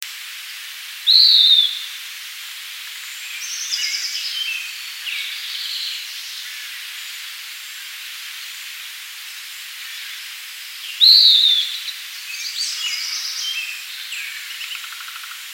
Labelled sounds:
Western Wood Pewee (Contopus sordidulus)
- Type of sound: song
- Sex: male
- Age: adult
- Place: Kelley Point Park, North Portland, Multnomah County, Oregon, United States
- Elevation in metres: 10
- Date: 2019-06-02 13:45